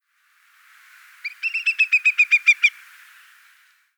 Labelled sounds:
American Oystercatcher (Haematopus palliatus)
- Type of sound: alarm call, call
- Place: Desembocadura Estero La Palmilla (Cahuil), Chile
- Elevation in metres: 0
- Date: 2019-01-27 06:00